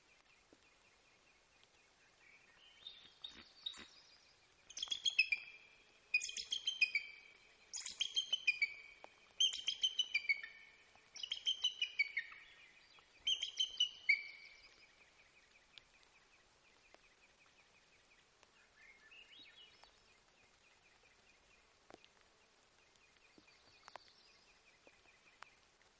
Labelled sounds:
Bald Eagle (Haliaeetus leucocephalus)
- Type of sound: call
- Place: Florence Creek Lake, Alaska, United States
- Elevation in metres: 255
- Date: 2018-06-17